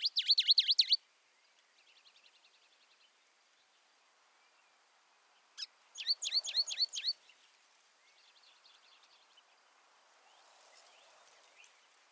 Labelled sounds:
Canyon Towhee (Melozone fusca)
- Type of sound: song